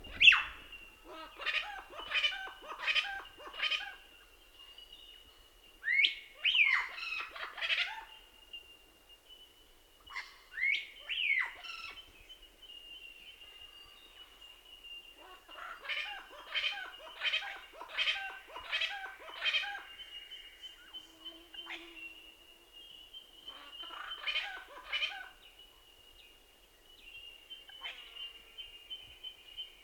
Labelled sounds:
Superb Lyrebird (Menura novaehollandiae)
- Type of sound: song
- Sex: male
- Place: Dharug National Park, NSW, Australia
- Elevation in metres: 220
- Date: 2017-05-06 09:30
- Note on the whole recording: Male calling and displaying. Some of the birds mimicked include: - Pied Currawong 5:28 - Grey Butcherbird 2:00 - Yellow-faced Honeyeater 3:14 - Lewin's Honeyeater 2:56 - Miner 6:03 - Noisy Friarbird 3:49 - Red Wattlebird 2:48 - Little Wattlebird 1:32 - White-eared Honeyeater 6:47 - Eastern Whipbird 2:42 - Satin Bowerbird 1:36 - Crimson Rosella (perched) 1:19 - Crimson Rosella (flying) 3:17 - Yellow-tailed Black Cockatoo 8:27 - Grey Shrikethrush 12:04 - White-browed Scrubwren 5:11 - Laughing Kookaburra 7:26